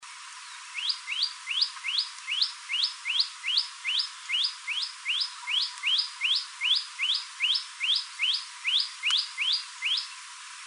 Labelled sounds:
Common Tailorbird (Orthotomus sutorius)
- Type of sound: call
- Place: Kalapet, Villupuram, Tamil Nadu, India
- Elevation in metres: 30
- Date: 2014-08-11 16:30
- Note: Was the recording modified significantly? No Habitat: Degraded Scrub Forest